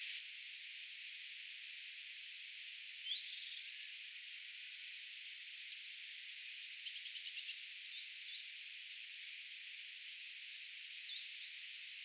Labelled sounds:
Eurasian Blue Tit (Cyanistes caeruleus)
- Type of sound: call, song
- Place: Siebentischwald, Augsburg, Bavarian Swabia, Bavaria(negra I), Germany
- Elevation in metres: 500
- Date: 2016-01-20 09:00